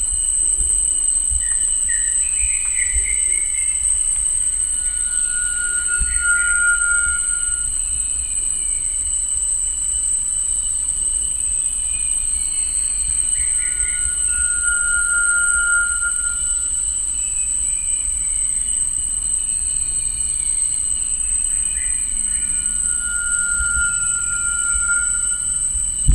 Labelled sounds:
Rail-babbler (Eupetes macrocerus)
- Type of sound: song